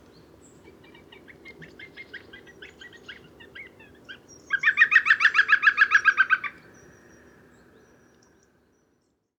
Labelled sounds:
European Green Woodpecker (Picus viridis)
- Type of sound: call, song
- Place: Chassey, Côte-d'Or, Bourgogne-Franche-Comté, France
- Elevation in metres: 311
- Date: 2021-12-15 09:27